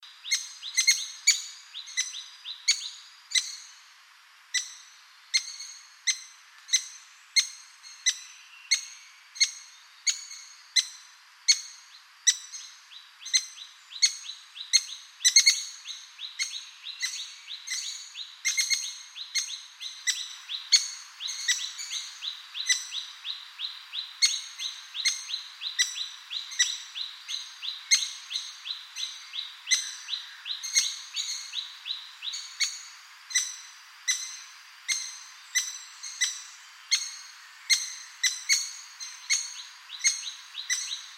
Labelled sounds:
Maroon Woodpecker (Blythipicus rubiginosus)
- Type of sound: call
- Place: Kaeng Krachan National Park, Ban Krang, KM 15-18, Phetchaburi, Thailand
- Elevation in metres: 320
- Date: 2015-02-02 16:00